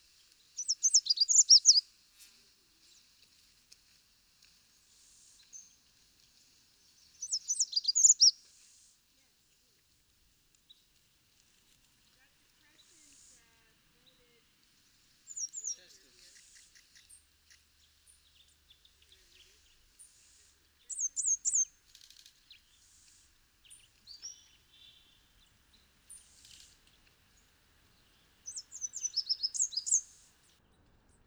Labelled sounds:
Red Warbler (Cardellina rubra)
- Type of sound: song
- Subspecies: rowleyi
- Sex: male
- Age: adult
- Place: San José del Pacifico, San Mateo Río Hondo, Oaxaca, Mexico
- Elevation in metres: 2500
- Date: 2024-03-09 09:37